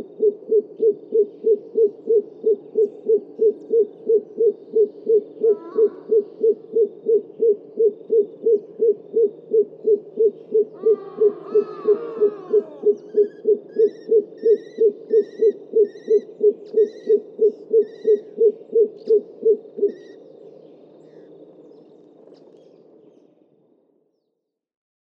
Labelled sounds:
Speckled Pigeon (Columba guinea)
- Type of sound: song